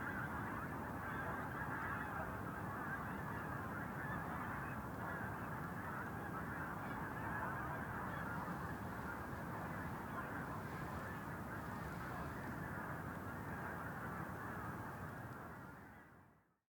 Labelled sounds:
Pink-footed Goose (Anser brachyrhynchus)
- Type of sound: flight call